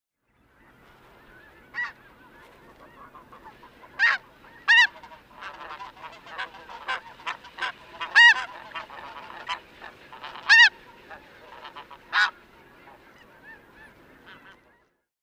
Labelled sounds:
Snow Goose (Anser caerulescens)
- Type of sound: flight call
- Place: Vendel Road, Salton Sea NWR, Brawley, Imperial County, California, United States
- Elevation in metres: -70
- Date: 2018-01-19 11:01
- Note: dozen in flight over geese flock on field